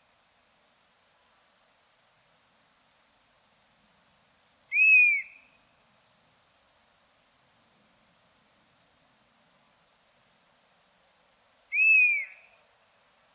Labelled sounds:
European Honey Buzzard (Pernis apivorus)